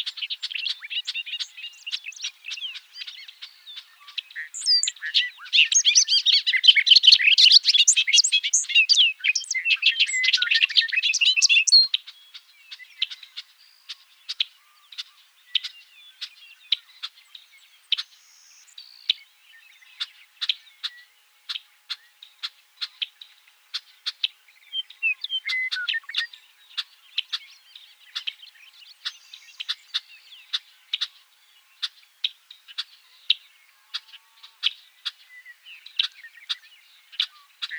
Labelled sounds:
Bobolink (Dolichonyx oryzivorus)
- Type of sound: song